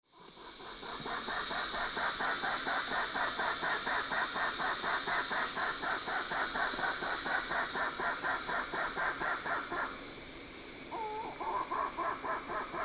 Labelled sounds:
Invisible Rail (Habroptila wallacii)
- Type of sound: song
- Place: Lolobata National Park, Binagara Halmahera, Indonesia
- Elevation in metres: 190
- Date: 2015-01-05 17:31